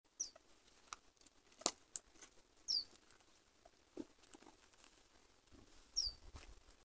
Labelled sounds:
Verdin (Auriparus flaviceps)
- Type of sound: call
- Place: El Rodeo, General Terán, Nuevo Leon, Mexico
- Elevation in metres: 220
- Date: 2024-01-11 11:09